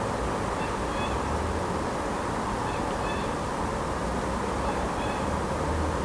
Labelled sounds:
Eurasian Coot (Fulica atra)
- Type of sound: flight call
- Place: Nijmegen, Nijmegen, Gelderland, Netherlands
- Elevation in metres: 10
- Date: 2023-03-26 01:00